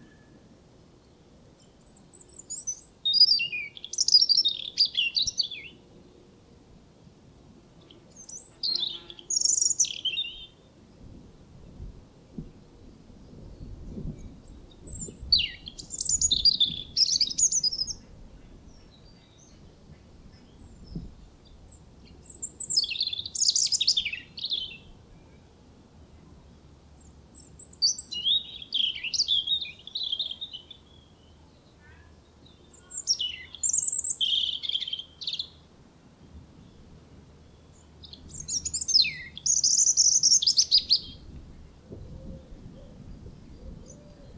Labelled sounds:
European Robin (Erithacus rubecula)
- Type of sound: song